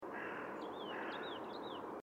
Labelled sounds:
Woodlark (Lullula arborea)
- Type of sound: call
- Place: Thames View Hill, Chafford Hundred, United Kingdom
- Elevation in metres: 30
- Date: 2017-10-08 08:00
- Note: calling when the Carrion Crow is singing